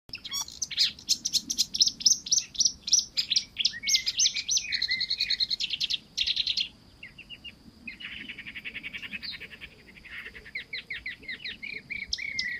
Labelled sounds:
Marsh Warbler (Acrocephalus palustris)
- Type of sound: song
- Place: Brandenburg (near Storkow (Mark)), Brandenburg, Germany
- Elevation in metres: 30
- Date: 2017-05-29 09:34